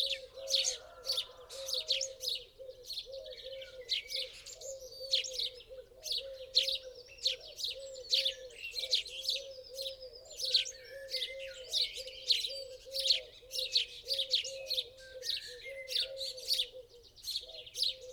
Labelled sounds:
House Sparrow (Passer domesticus)
- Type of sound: call